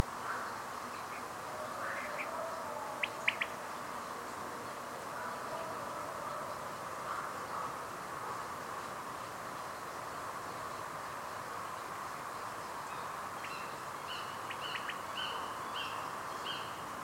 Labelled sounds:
Common Quail (Coturnix coturnix)
- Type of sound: flight call
- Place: Maarn, Utrechtse Heuvelrug, Utrecht, Netherlands
- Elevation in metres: 10
- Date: 2018-06-11 00:30
- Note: recorder runs all night in backyard to record calls of passing migrants